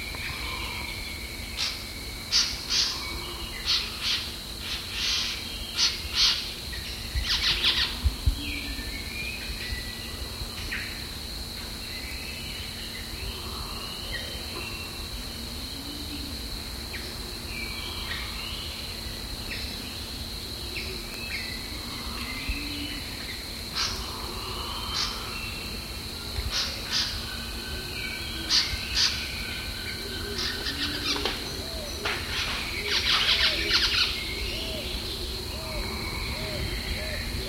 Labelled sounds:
Spectacled Monarch (Symposiachrus trivirgatus)